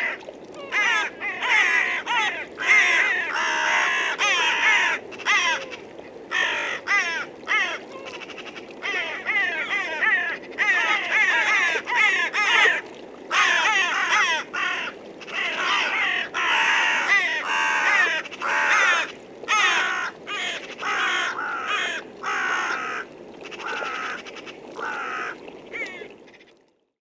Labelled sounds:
Hooded Crow (Corvus cornix)